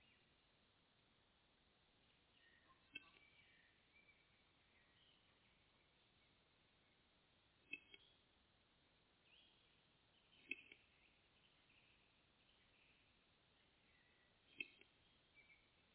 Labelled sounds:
Western Capercaillie (Tetrao urogallus)
- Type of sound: song